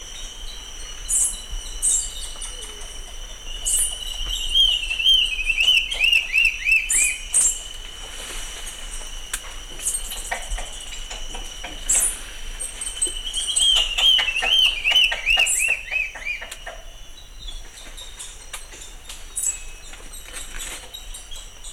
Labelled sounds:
Pirre Warbler (Basileuterus ignotus)
- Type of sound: call
- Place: Darien Cana 600 -, Panama
- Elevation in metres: 1700
- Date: 1995-04-15 08:00